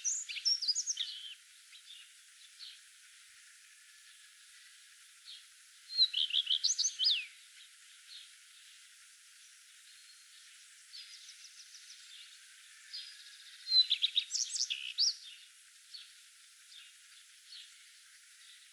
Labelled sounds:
Common Redstart (Phoenicurus phoenicurus)
- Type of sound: song